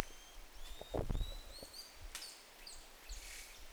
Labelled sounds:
Lanceolated Monklet (Micromonacha lanceolata)
- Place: Pardo Miguel, Rioja, San Martín, Peru
- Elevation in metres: 1100
- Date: 2021-12-14 11:00